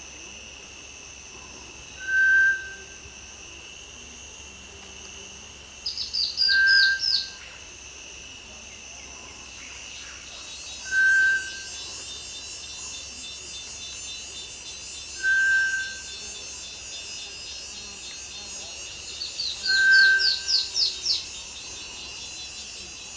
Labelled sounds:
Black-throated Antbird (Myrmophylax atrothorax)
- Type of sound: song